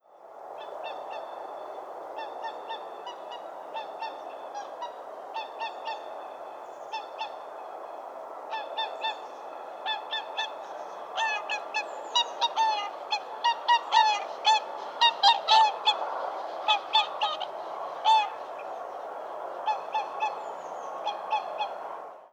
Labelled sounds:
Whooper Swan (Cygnus cygnus)
- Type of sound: flight call
- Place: Stora Tuvan, Umeå, Västerbottens län, Sweden
- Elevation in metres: 0
- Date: 2018-11-13 07:30